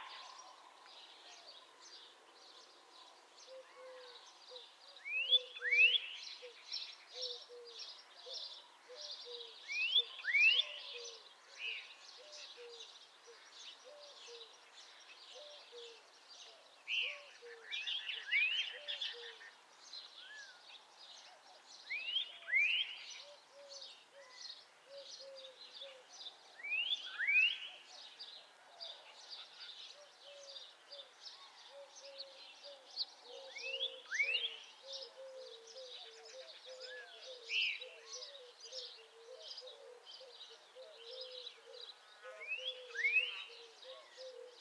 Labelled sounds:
Pyrrhuloxia (Cardinalis sinuatus)
- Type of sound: song